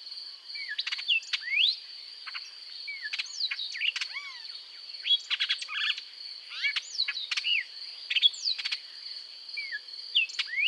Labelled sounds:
Hooded Oriole (Icterus cucullatus)